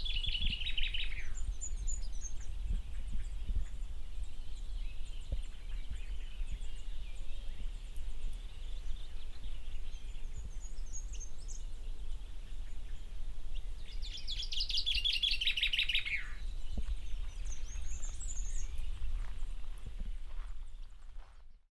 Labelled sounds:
Goldcrest (Regulus regulus)
- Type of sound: song